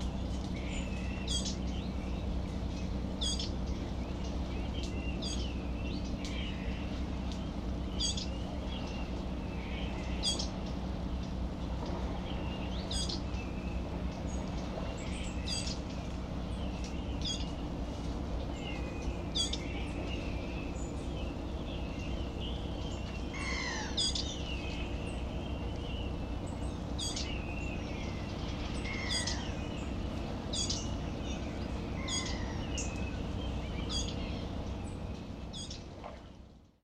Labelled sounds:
Eurasian Blackcap (Sylvia atricapilla)
- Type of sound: call